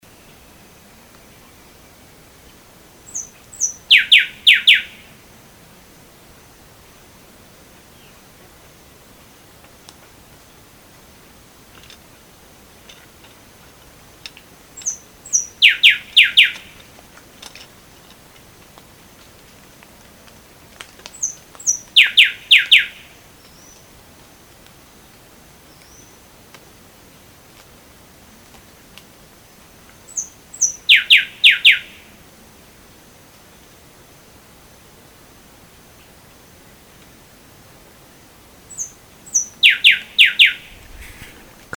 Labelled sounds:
Buff-breasted Wren (Cantorchilus leucotis)
- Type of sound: song
- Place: Puerto Lopez, Meta, Colombia
- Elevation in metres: 170
- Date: 2013-03-04 08:00